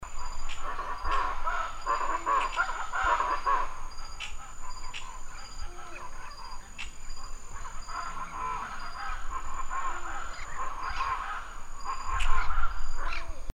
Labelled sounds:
Chaco Chachalaca (Ortalis canicollis)
- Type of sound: duet, song
- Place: 10 km S Pocone on Transpantaneira, Mato Grosso, Brazil
- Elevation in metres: 115
- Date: 2011-02-24 06:05
- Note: Natural duets by several pairs